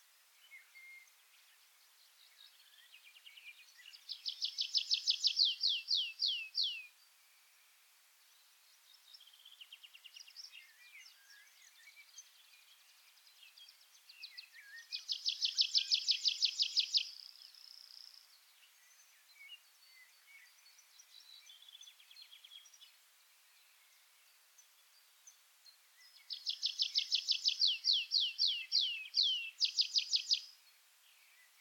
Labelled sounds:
Tree Pipit (Anthus trivialis)
- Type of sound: song